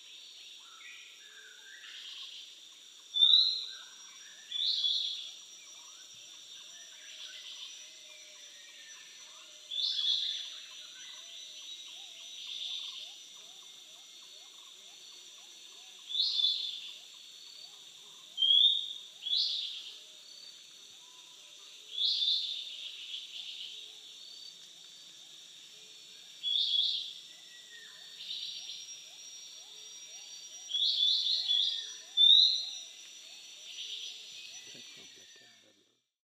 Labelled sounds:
Malayan Black-capped Babbler (Pellorneum nigrocapitatum)